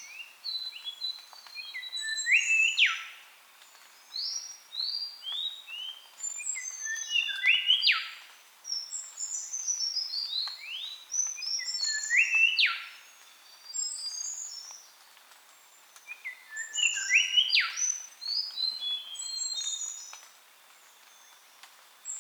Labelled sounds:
Sulphur-vented Whistler (Pachycephala sulfuriventer)
- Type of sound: song